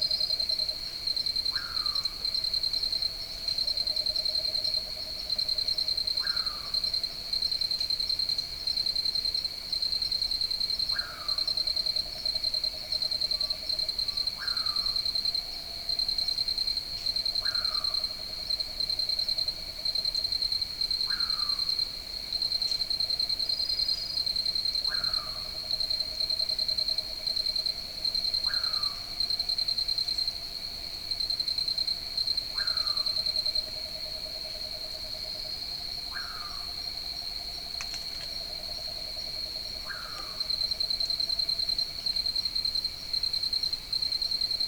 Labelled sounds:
Ocellated Poorwill (Nyctiphrynus ocellatus)
- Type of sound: song